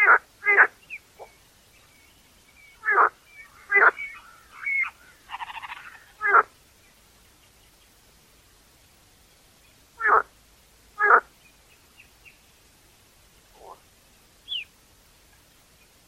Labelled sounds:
Little Ringed Plover (Charadrius dubius)